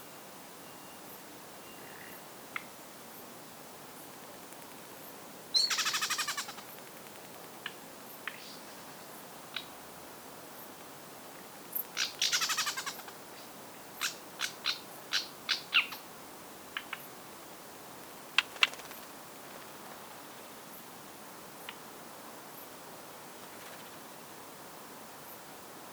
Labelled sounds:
Common Nightingale (Luscinia megarhynchos)
- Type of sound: alarm call, call
- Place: Montreuil, Seine-Saint-Denis, Île-de-France, France
- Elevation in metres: 120
- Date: 2020-08-15 05:30
- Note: Calls in early morning emanating from territory (very dense bushy habitat) of recent breeding pair - recording not modified